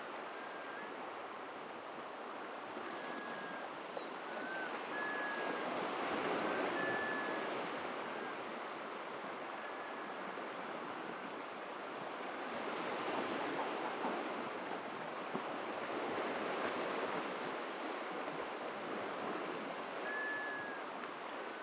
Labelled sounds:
Black Scoter (Melanitta americana)
- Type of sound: song